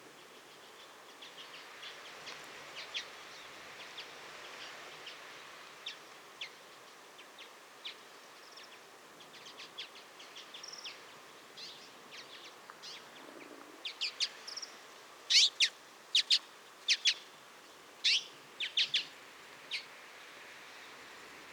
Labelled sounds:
Twite (Linaria flavirostris)
- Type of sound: flight call
- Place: Chandmani, Khovd, Mongolia
- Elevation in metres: 3000
- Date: 2022-08-30 14:00